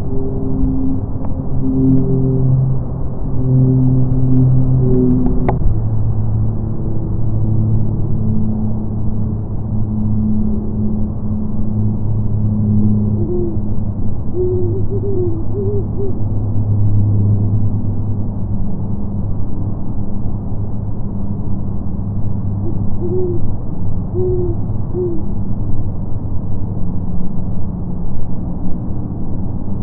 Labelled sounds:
Great Horned Owl (Bubo virginianus)
- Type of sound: song